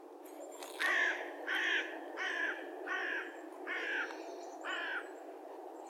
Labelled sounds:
Carrion Crow (Corvus corone)
- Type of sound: call
- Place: Bobingen / Schwettinger -in Bayern, Germany
- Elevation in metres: 516
- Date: 2018-09-26